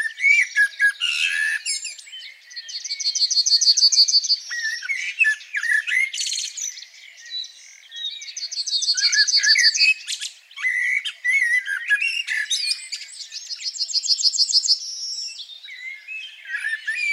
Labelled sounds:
Yellowhammer (Emberiza citrinella)
- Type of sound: song